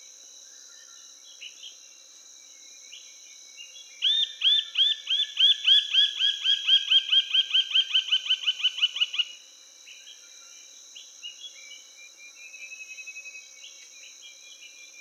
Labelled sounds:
Bay Woodpecker (Blythipicus pyrrhotis)
- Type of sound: song